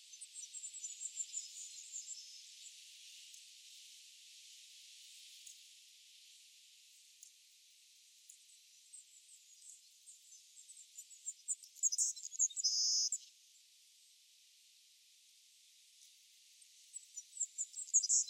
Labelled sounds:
Savannah Sparrow (Passerculus sandwichensis)